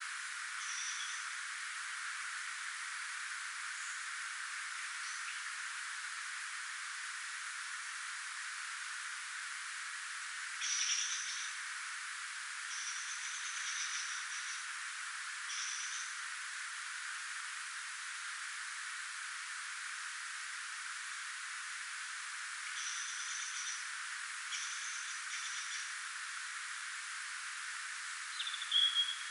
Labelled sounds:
Common Blackbird (Turdus merula)
- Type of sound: call
- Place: Siebentischwald, Augsburg, Bavarian Swabia, Bavaria, Germany
- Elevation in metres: 500
- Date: 2014-10-17 18:00
- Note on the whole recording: "evening chattering" -- in a "river-side--area" in mixed forest -- sound was trapped --